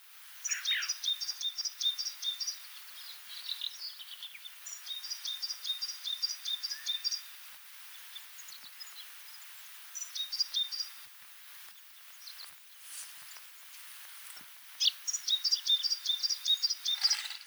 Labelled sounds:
African Blue Tit (Cyanistes teneriffae)
- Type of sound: song
- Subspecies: ultramarinus
- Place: Route d'Oukaimeden, Al Haouz, Morocco
- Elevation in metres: 1700
- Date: 2017-05-12 08:45